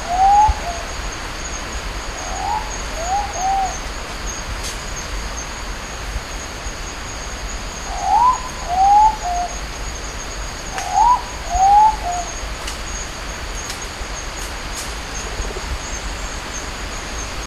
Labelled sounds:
Timor Cuckoo-Dove (Macropygia magna)
- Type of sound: song